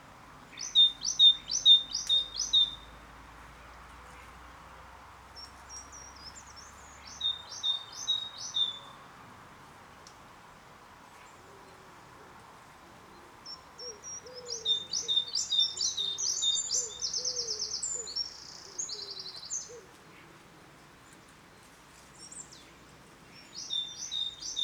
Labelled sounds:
Great Tit (Parus major)
- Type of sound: song